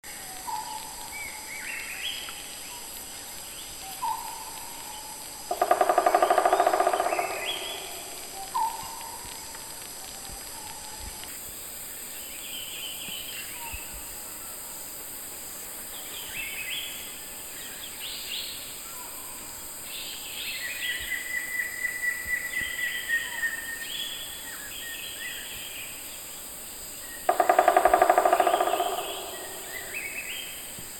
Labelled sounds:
White-bellied Woodpecker (Dryocopus javensis)
- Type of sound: drumming
- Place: Tambon Ko, Amphoe Li, Chang Wat Lamphun, Thailand
- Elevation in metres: 480
- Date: 2014-03-09 08:15